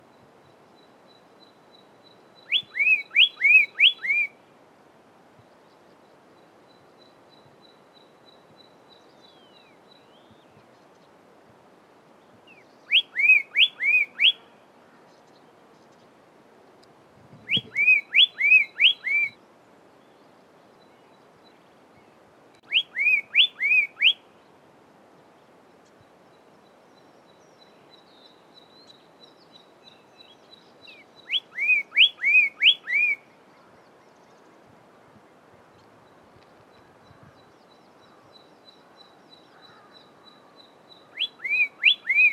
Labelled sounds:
Grey Tit (Melaniparus afer)
- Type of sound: song
- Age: adult
- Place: Aberdeen Plain, Western District, Eastern Cape, South Africa
- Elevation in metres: 440
- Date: 2020-02-08 08:00
- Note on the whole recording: Bird seen calling while foraging in a drainage line in the southern Karoo in mid summer